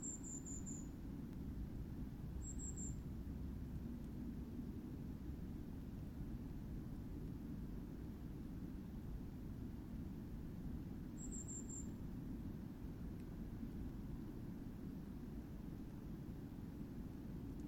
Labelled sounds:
Goldcrest (Regulus regulus)
- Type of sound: call